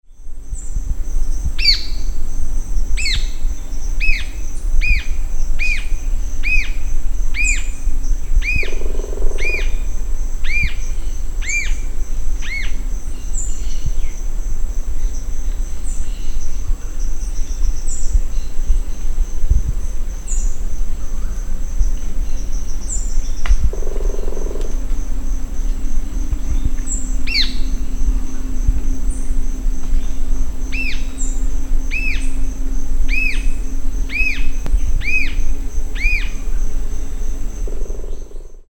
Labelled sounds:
Paradise Jacamar (Galbula dea)
- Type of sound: Call?
- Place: Allpahuayo-Mishana Reserve, Loreto, Peru
- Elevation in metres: 120
- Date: 2009-01-02 10:15